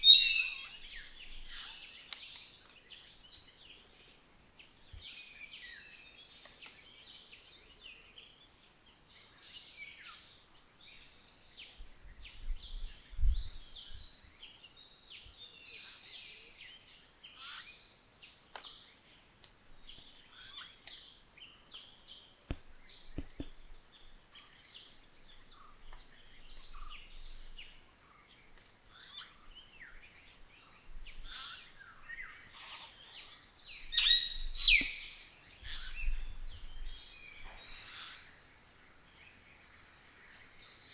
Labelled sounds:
Southern Hill Myna (Gracula indica)
- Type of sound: call